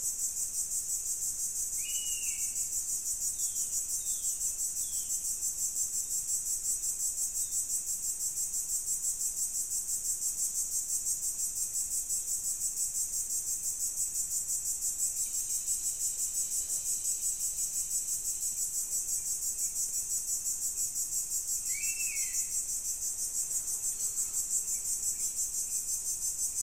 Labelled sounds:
Cassin's Hawk-Eagle (Aquila africana)
- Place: Lompole, Bandundu, Mai-Ndombe, Congo (Democratic Republic)
- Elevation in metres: 360
- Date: 2023-01-02
- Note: 2 birds seen, one adult and one young. Not sure which one was calling, maybe the young